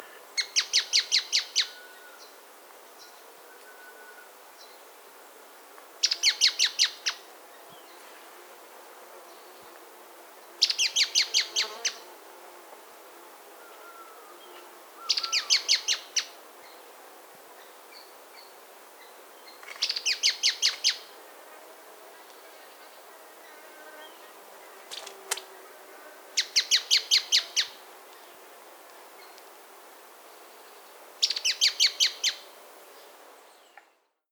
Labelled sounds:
White-throated Tyrannulet (Mecocerculus leucophrys)
- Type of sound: call
- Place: Los Robles La Paz, Cesar, Colombia
- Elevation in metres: 2100
- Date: 2018-12-10 09:00